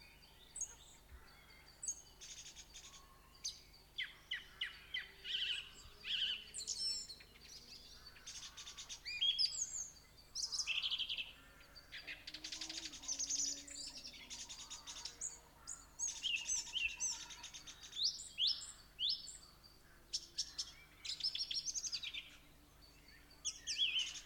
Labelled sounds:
Song Thrush (Turdus philomelos)